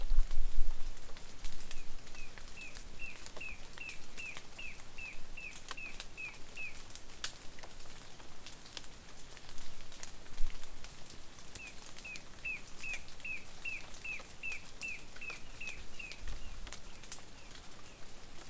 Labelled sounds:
Narrow-billed Antwren (Formicivora iheringi)
- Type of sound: song
- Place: Boa Nova, Bahia, Brazil
- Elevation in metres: 950
- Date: 2018-09-14 07:20